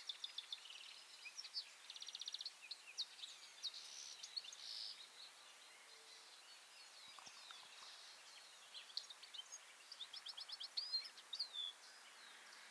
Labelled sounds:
European Goldfinch (Carduelis carduelis)
- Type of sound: song